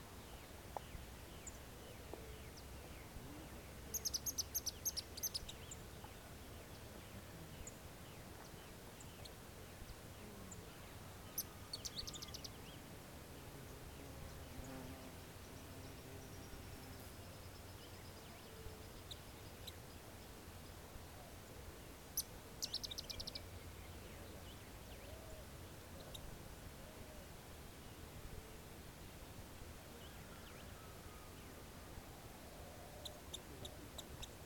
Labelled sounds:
White-bellied Tyrannulet (Serpophaga munda)
- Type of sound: call, song
- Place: Mina Clavero, Córdoba, Argentina
- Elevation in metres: 900
- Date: 2021-10-10 8:55
- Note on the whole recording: Campo la Gloria al oeste (W) de Mina Clavero